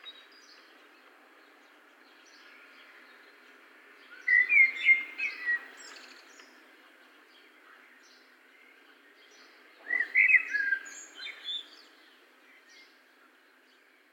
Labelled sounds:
Common Blackbird (Turdus merula)